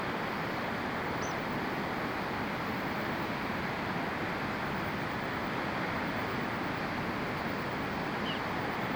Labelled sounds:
Tree Pipit (Anthus trivialis)
- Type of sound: flight call, nocturnal flight call
- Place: Ouessant, Finistère, Bretagne, France
- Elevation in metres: 20
- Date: 2020-08-23 01:00